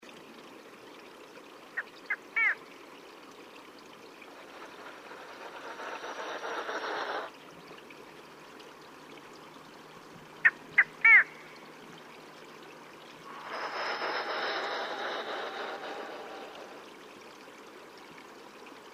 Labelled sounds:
Solitary Snipe (Gallinago solitaria)
- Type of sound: aerial display
- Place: Ulaganskiy rayon, Altay Republits, Russian Federation
- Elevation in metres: 2100
- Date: 2014-06-06 21:30